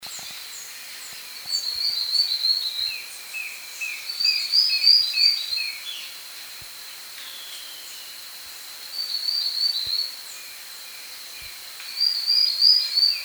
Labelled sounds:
White-bibbed Antbird (Myrmoderus loricatus)
- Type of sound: song
- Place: Ibicoara, Bahia, Brazil
- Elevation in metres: 1100
- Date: 1998-03-01 07:39
- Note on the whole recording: apparently 2 birds singing